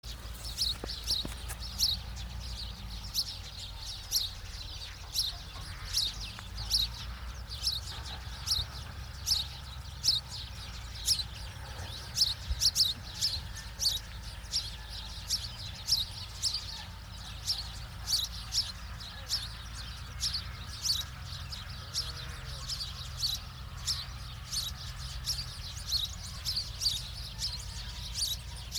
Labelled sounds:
House Sparrow (Passer domesticus)
- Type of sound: call, song
- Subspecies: bactrianus
- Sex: male
- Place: Jizzakh District, Jizzakh Province, Uzbekistan
- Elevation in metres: 300
- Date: 2014-05-07 04:30
- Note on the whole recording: Nest located in burrows on a steep bank of the river Kly